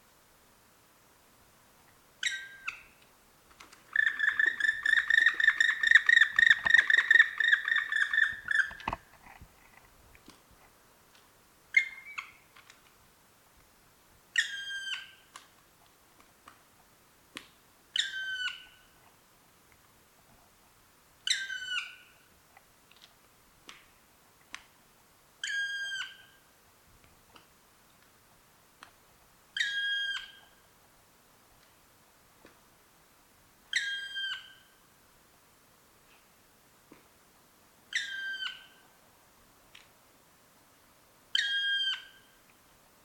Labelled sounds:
Black Woodpecker (Dryocopus martius)